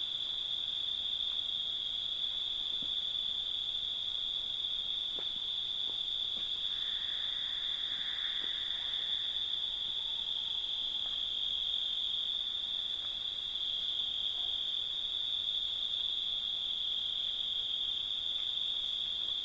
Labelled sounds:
'Santa Marta' Screech-Owl (Megascops sp)
- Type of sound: calls or song of pair